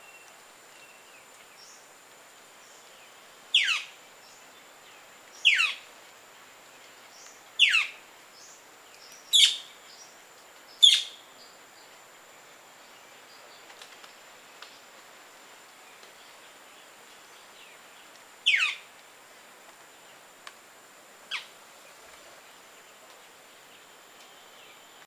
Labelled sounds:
Halmahera Cuckooshrike (Edolisoma parvulum)
- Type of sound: call